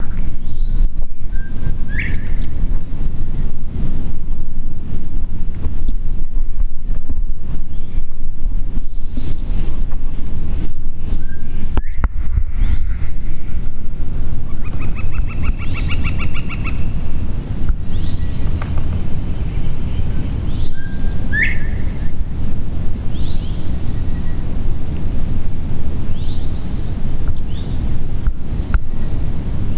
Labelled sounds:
Northern Bobwhite (Colinus virginianus)
- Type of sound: song
- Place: Mims, Brevard County, Florida, United States
- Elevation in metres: 0
- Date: 2023-02-06 10:30
- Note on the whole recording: Unmodified recording. Singing Bob-white! in the palmetto scrub where they were only calling, not singing, a few days ago. Songs are approximately 10 seconds apart. Sunny. Temperature about 55 degrees F. Wind increasing